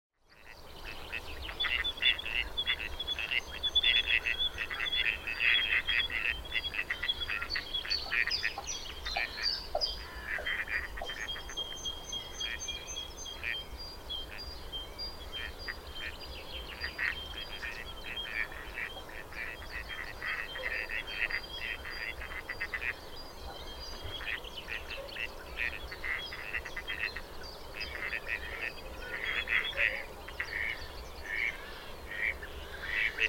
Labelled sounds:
Gadwall (Mareca strepera)
- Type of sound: flight call
- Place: Zonhoven, Limburg, Vlaanderen, Belgium
- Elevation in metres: 40
- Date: 2021-03-30 10:00